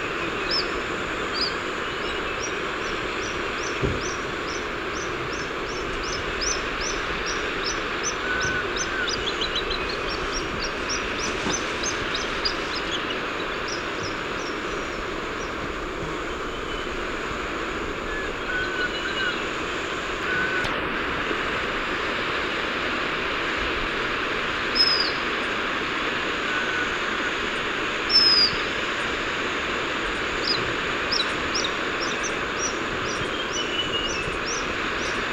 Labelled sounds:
White-rumped Hawk (Parabuteo leucorrhous)